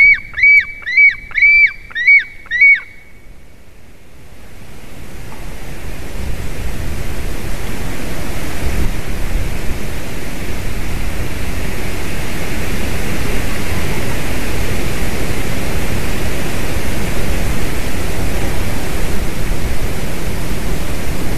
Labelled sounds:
White-tailed Eagle (Haliaeetus albicilla)